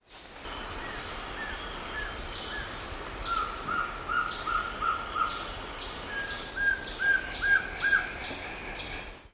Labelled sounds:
Masked Trogon (Trogon personatus)
- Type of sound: song
- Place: La Escalera, Bolívar, Venezuela
- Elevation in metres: 1400
- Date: 2007-07-01 00:00